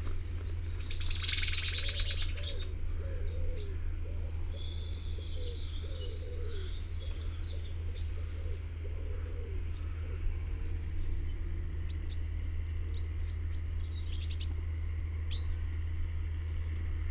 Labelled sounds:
Coal Tit (Periparus ater)
- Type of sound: call